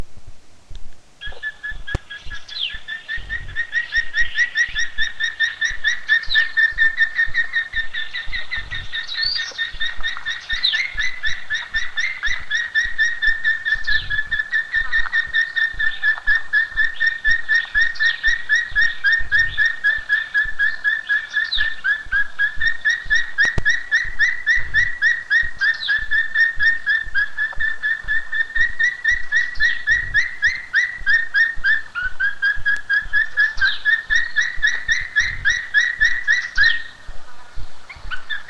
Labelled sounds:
Buff-throated Woodcreeper (Xiphorhynchus guttatus)
- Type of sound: song
- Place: Caura - Las Trincheras, Venezuela
- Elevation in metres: 150